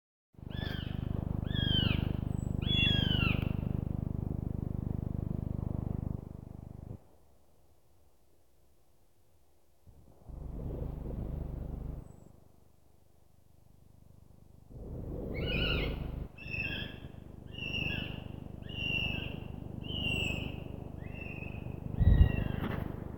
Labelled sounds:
Northern Goshawk (Accipiter gentilis)
- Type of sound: call
- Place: Saku Parish, Harju maakond, Estonia
- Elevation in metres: 50
- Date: 2015-07-06 16:54